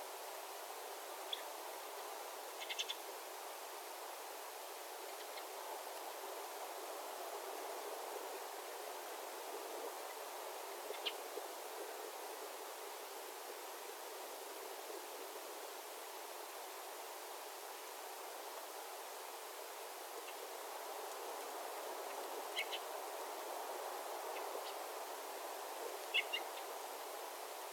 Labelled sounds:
Eurasian Tree Sparrow (Passer montanus)